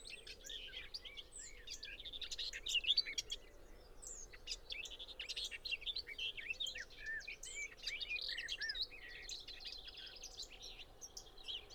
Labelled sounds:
Lesser Whitethroat (Curruca curruca)
- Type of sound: song
- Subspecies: curruca
- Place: Ryedale District (near Helperthorpe), North Yorkshire, England, United Kingdom
- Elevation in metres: 80
- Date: 2020-04-29 05:45